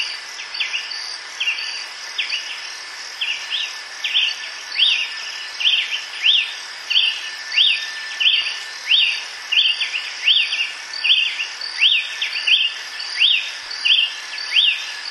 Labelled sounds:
Brazilian Tanager (Ramphocelus bresilia)